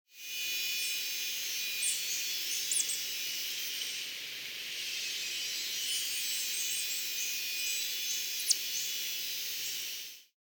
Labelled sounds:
White-necked Jacobin (Florisuga mellivora)
- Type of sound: call
- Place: Panama Rainforest discovery center, Panama
- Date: 2015-02-25 12:00